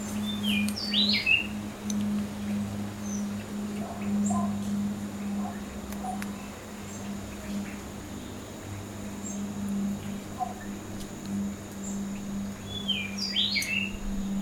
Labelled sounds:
Speckle-breasted Wren (Pheugopedius sclateri)
- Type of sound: song
- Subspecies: columbianus
- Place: La Laguna el Tabacal, La Vega, Cundinamarca, Colombia
- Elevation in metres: 1300
- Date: 2019-01-04 14:13
- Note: Grabación hecha en la Laguna del Tabacal, La Vega - Cundinamarca